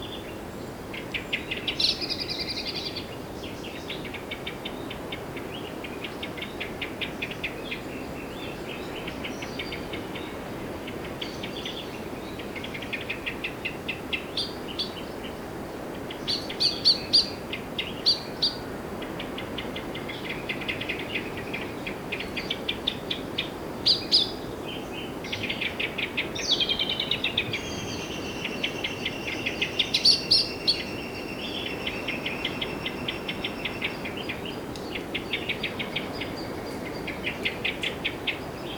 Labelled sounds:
Common Blackbird (Turdus merula)
- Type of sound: alarm call, call
- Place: Vila Nova de Cacela (near Tavira), Vila Real de Santo António, Faro, Portugal
- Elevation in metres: 0
- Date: 2019-05-29 21:00